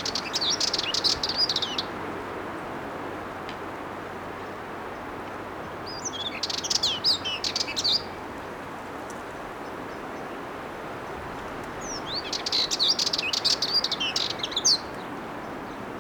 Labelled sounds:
Sardinian Warbler (Curruca melanocephala)
- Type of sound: song